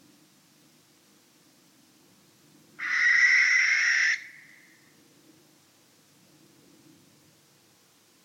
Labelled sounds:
Western Barn Owl (Tyto alba)
- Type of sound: flight call
- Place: Ireland (near Buttevant), Cork, County Cork, Ireland
- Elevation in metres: 90
- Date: 2021-04-06 3:00